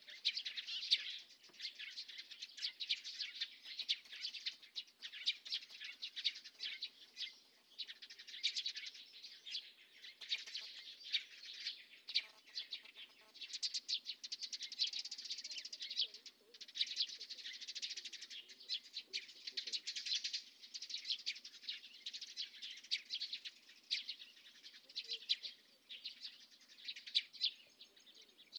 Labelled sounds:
Eurasian Tree Sparrow (Passer montanus)
- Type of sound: call